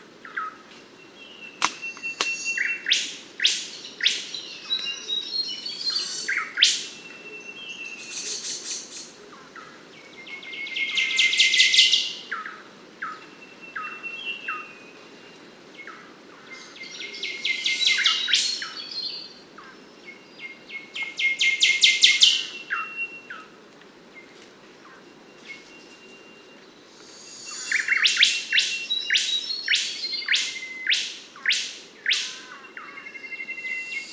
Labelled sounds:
Regent Whistler (Pachycephala schlegelii)
- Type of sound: song